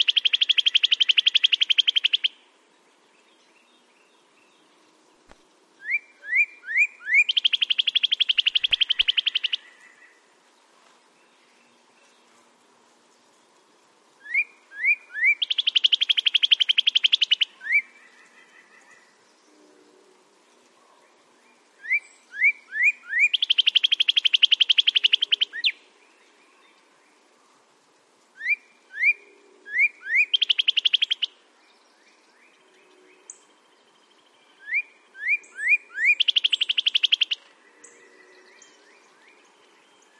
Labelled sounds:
Northern Cardinal (Cardinalis cardinalis)
- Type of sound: song